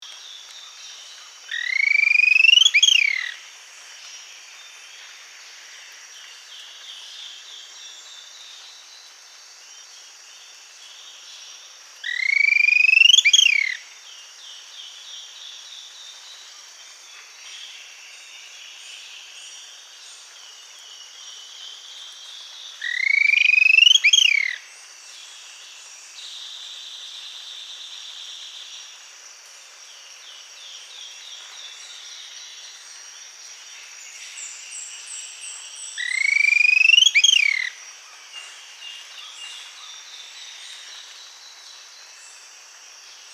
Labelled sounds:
White-crested Spadebill (Platyrinchus platyrhynchos)
- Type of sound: song
- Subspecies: amazonicus
- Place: Cristalino Jungle Lodge, MT, Brazil
- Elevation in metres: 250
- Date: 2009-10-22 06:10